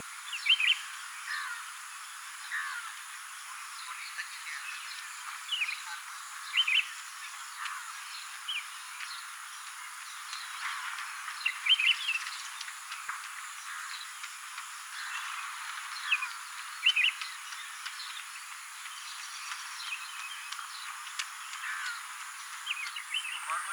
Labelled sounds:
Red-whiskered Bulbul (Pycnonotus jocosus)
- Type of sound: song
- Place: Jodakilaan road and pond, walk along main road, at lake corner, South Andaman, India
- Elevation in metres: 4
- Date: 2022-03-13 06:11